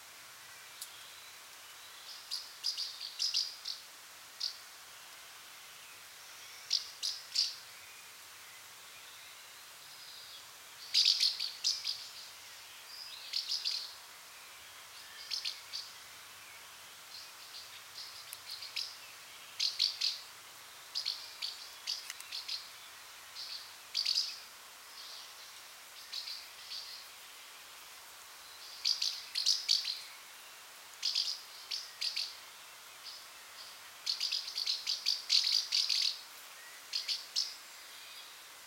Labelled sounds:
Common House Martin (Delichon urbicum)
- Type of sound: call